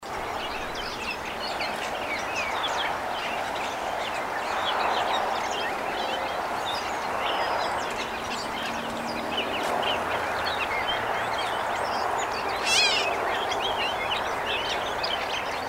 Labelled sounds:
Grey Catbird (Dumetella carolinensis)
- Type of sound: call, song
- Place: Bailey Tract, Sanibel Island, Lee, Florida, United States
- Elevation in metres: 0
- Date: 2013-04-08 10:00